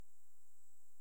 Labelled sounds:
Dark Bush-cricket (Pholidoptera griseoaptera)
- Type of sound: calling song
- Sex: male
- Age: adult
- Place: Vaals, Vijlen, Groenenweg, Netherlands
- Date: 2017-09-17 07:00